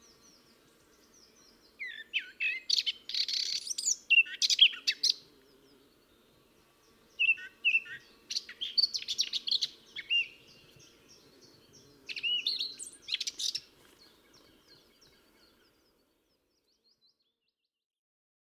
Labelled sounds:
Eurasian Blackcap (Sylvia atricapilla)
- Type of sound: song